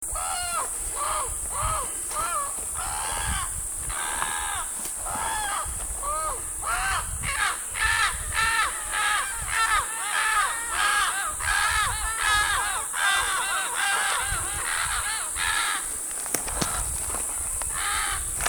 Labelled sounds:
Red-throated Caracara (Ibycter americanus)
- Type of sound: call, song
- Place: Cerro Calistro, Comayagua, Honduras
- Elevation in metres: 360
- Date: 2016-06-12 07:00